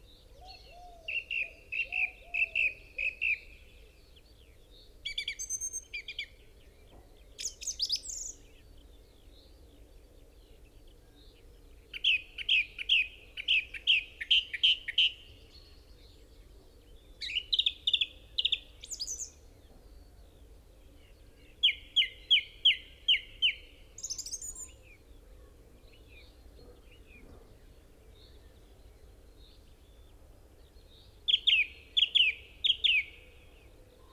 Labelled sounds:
Song Thrush (Turdus philomelos)
- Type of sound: song